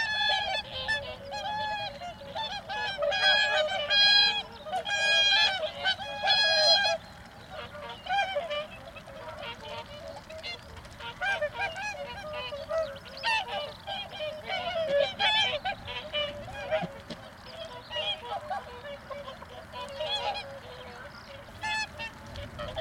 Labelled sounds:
Whooper Swan (Cygnus cygnus)